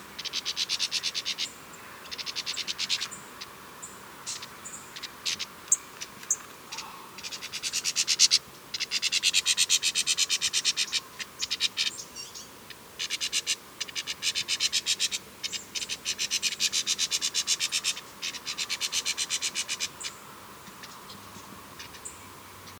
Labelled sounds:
Tasmanian Scrubwren (Sericornis humilis)
- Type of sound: call